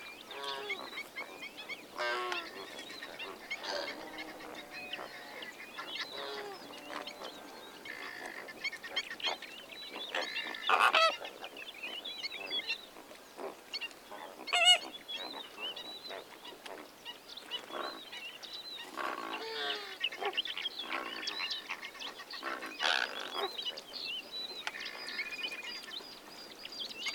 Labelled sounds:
Greater Flamingo (Phoenicopterus roseus)
- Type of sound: call